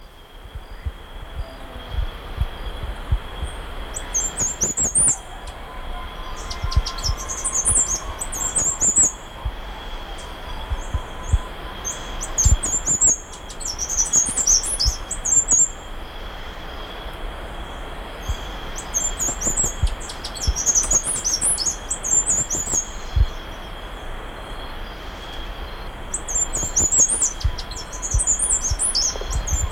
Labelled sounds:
Grey-throated Warbler (Myiothlypis cinereicollis)
- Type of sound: song
- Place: La Azulita road, Merida 1200 -, Venezuela
- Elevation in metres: 1800
- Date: 1995-02-27 07:40